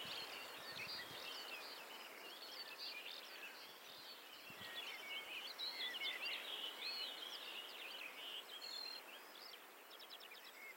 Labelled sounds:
Eurasian Skylark (Alauda arvensis)
- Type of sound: song